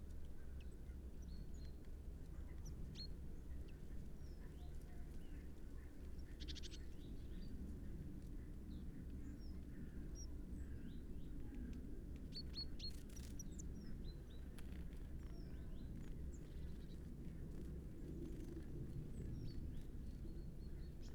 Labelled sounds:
Great Tit (Parus major)
- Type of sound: call